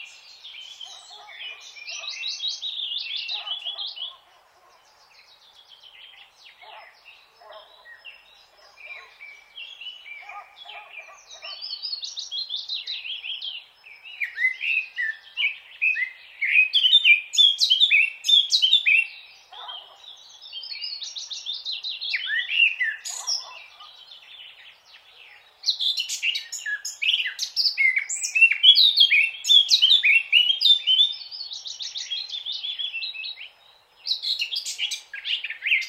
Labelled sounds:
Eurasian Blackcap (Sylvia atricapilla)
- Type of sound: song